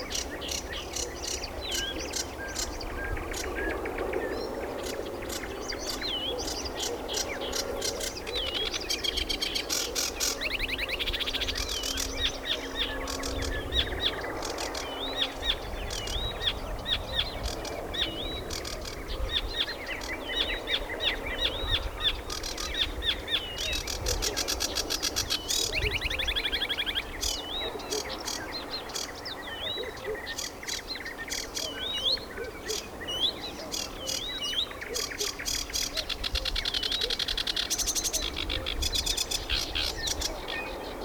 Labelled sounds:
Sedge Warbler (Acrocephalus schoenobaenus)
- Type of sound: song